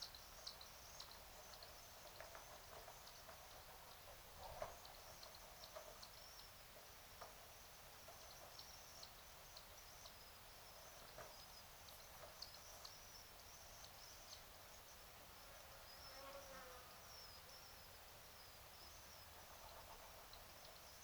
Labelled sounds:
White-rumped Swift (Apus caffer)
- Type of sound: begging call